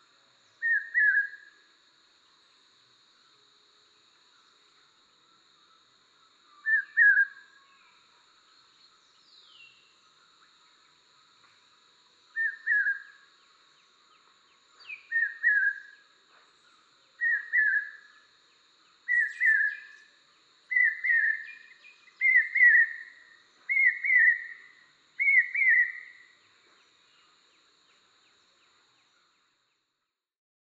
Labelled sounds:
Common Hawk-Cuckoo (Hierococcyx varius)
- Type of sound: song